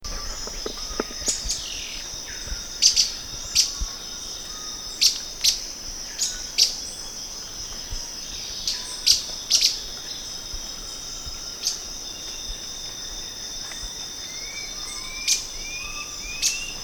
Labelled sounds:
Common Scale-backed Antbird (Willisornis poecilinotus)
- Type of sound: call
- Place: Manú Province, Madre de Dios, Peru
- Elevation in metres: 440
- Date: 2014-07-30 06:00
- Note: "Chirp" calls from a pair